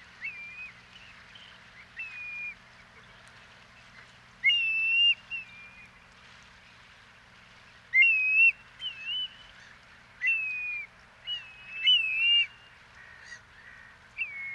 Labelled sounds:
Grey Plover (Pluvialis squatarola)
- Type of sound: call